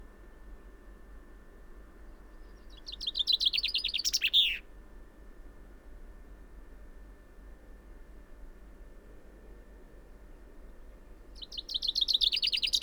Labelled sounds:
Common Chaffinch (Fringilla coelebs)
- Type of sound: call, song
- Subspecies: coelebs
- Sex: male
- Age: adult
- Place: Ryedale District, (near Helperthorpe), North Yorkshire, England, United Kingdom
- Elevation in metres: 80
- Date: 2021-02-11 08:20
- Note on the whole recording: Chaffinch song ... call ... dpa 4060s in parabolic to MixPre3 ... not edited ... background noise ... plus unloading feed at the local pig farm